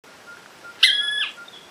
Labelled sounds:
Narrow-billed Woodcreeper (Lepidocolaptes angustirostris)
- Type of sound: alarm call
- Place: Santa Rita do Novo Destino, Goiás, Chácara Jayrson, Brazil
- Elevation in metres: 500
- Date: 2018-02-04 17:10